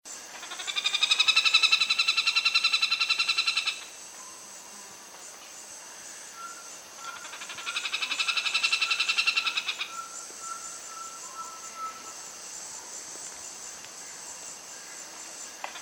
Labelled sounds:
Orange-breasted Falcon (Falco deiroleucus)
- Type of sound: song
- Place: Rio Tapajós, Apuí, Amazonas, Brazil
- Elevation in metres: 107
- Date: 2008-03-13 12:40
- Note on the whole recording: DCB 618-11, male and female pearched